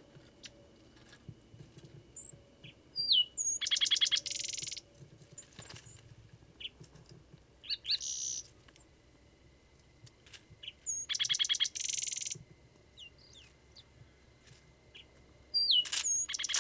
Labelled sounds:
Green-tailed Towhee (Pipilo chlorurus)
- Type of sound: song